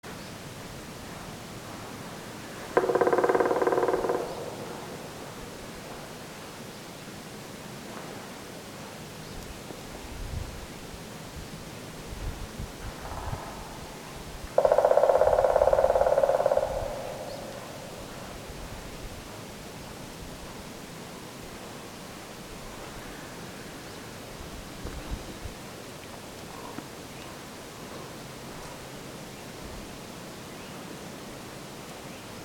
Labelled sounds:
Black Woodpecker (Dryocopus martius)
- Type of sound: drumming, duet
- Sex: female, male
- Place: Zvenigovskiy rayon, Respublika Mariy El, Russian Federation
- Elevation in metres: 80
- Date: 2015-03-15 09:00